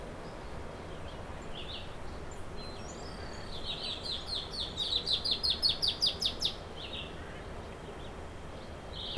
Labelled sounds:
Black-throated Antbird (Myrmophylax atrothorax)
- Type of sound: song
- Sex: female, male
- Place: Tangará da Serra, Campo Novo do Parecis, Mato Grosso, Brazil
- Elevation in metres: 300
- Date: 2015-10-05 07:30
- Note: Female (first voice) and male (second voice) inside a scrub at border of a fragment of gallery forest in a trasition area between 'Cerradão' (cerrado forest) and Amazon forest (Amazon forest enclave). South limit of Amazon forest. Approximately 50 meters from the river. Considered an adult by plumage